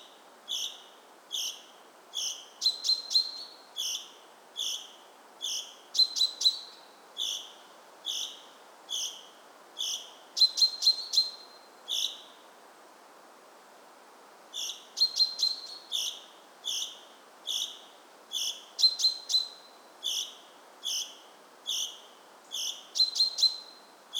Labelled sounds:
Common Chaffinch (Fringilla coelebs)